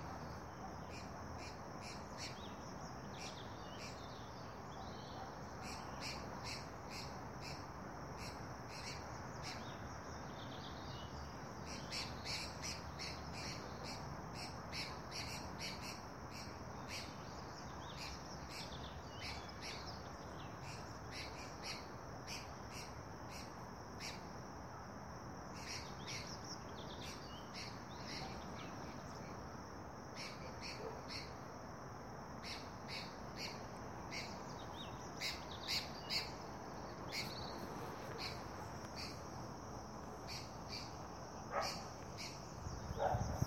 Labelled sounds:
Abyssinian Thrush (Turdus abyssinicus)
- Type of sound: call